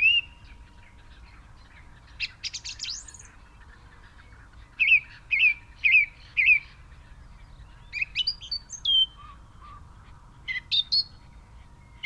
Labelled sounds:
Song Thrush (Turdus philomelos)
- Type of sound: song